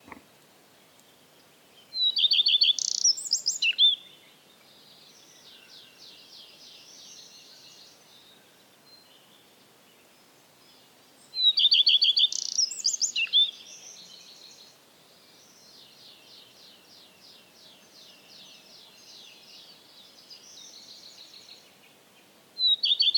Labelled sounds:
Common Redstart (Phoenicurus phoenicurus)
- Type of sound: song
- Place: Kalmthout, Antwerpen, Vlaanderen, Belgium
- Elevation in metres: 30
- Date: 2020-04-23 00:00